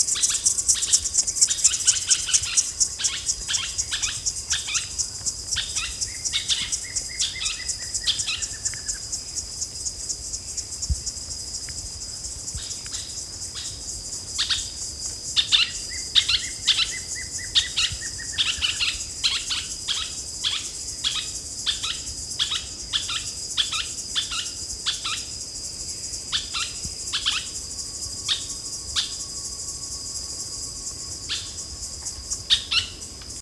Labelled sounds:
White-eyed Foliage-gleaner (Automolus leucophthalmus)
- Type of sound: call